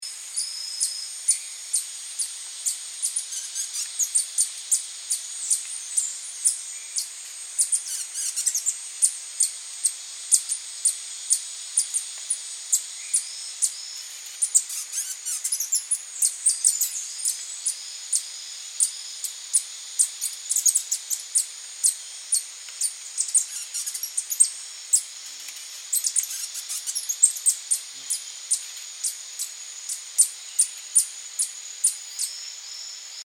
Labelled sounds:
White-tipped Sicklebill (Eutoxeres aquila)
- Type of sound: lekking
- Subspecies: heterurus
- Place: 7 km west of Lita, Esmeraldas, Ecuador
- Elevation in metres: 650
- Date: 2007-05-05 08:31